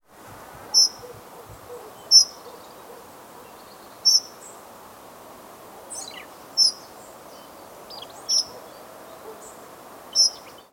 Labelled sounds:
Dunnock (Prunella modularis)
- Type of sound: call
- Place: Arrondissement de Saint-Brieuc (near Guerlédan), Côtes-d'Armor, Brittany, France
- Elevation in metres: 120
- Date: 2021-09-29 13:30